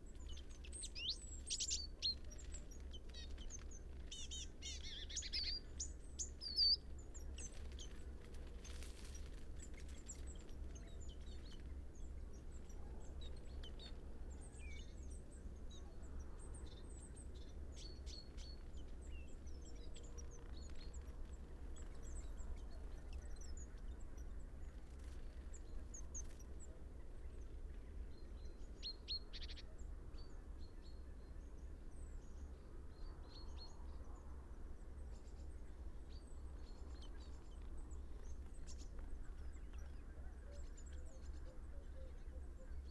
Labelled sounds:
Great Tit (Parus major)
- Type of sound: call